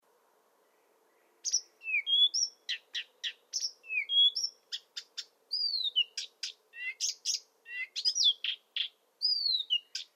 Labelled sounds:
Blyth's Reed Warbler (Acrocephalus dumetorum)
- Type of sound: song
- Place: Saulkrasti, Latvia
- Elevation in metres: 10
- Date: 2008-06-14 04:00